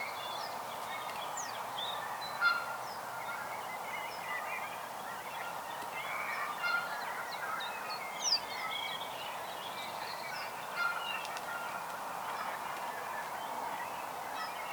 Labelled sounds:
Common Reed Bunting (Emberiza schoeniclus)
- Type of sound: call